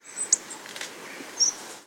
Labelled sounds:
Hawfinch (Coccothraustes coccothraustes)
- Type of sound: call
- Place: Huizen, Huizen, North Holland, Netherlands
- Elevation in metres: 0
- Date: 2009-02-16 10:00